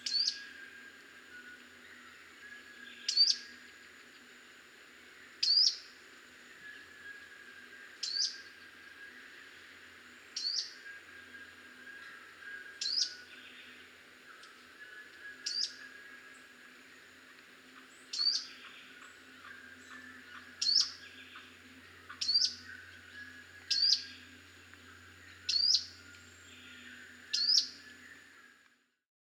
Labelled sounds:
Black-throated Antbird (Myrmophylax atrothorax)
- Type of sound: call